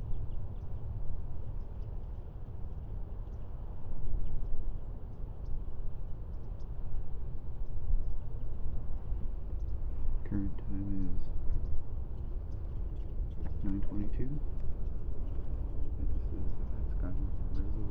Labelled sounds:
Red Crossbill (Loxia curvirostra)